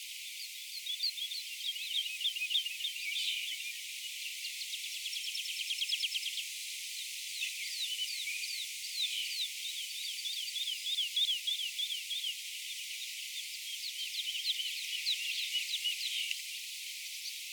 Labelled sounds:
Woodlark (Lullula arborea)
- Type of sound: song
- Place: Gmina Narewka (near Łozowe), hajnowski, podlaskie, Poland
- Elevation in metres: 150
- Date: 2019-06-01 11:00